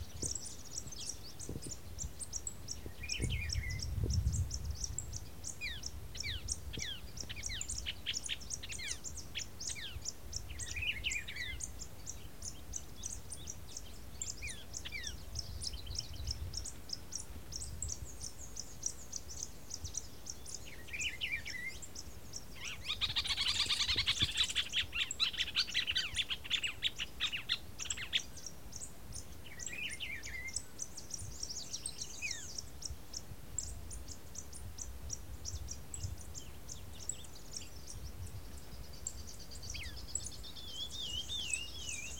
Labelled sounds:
Suiriri Flycatcher (Suiriri suiriri)
- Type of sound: call, song
- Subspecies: bahiae
- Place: Poções, Bahia, Brazil
- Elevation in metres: 850
- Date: 2017-05-22 07:30